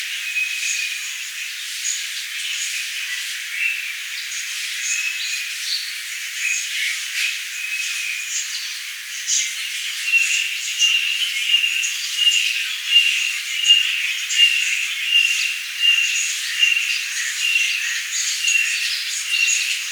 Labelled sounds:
Striped Kingfisher (Halcyon chelicuti)
- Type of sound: call, song
- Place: Research Flats on campus, University of Dar es salaam, Tanzania
- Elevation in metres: 100
- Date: 2018-10-27 06:42
- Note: Volume increase and high pass filter applied using in Audacity. Background noise from loud radio from neighbour